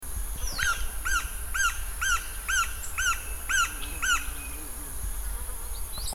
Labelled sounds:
Green-barred Woodpecker (Colaptes melanochloros)
- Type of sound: song
- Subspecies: melanochloros
- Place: Forestal Belga (Cruce Caballero), San Pedro, Misiones, Argentina
- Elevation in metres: 420
- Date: 2019-10-13 09:00
- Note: BLL521-09 "AVES ARGENTINAS/AOP Inventario Fauna"